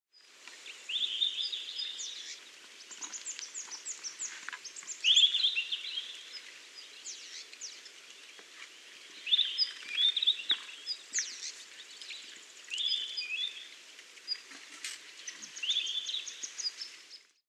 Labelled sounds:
White-browed Bush Robin (Tarsiger indicus)
- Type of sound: song
- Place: Sela pass area, Arrunachal Pradesh, India
- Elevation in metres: 4000
- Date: 2018-04-04 06:30
- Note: Bird not seen, ID by Marc Anderson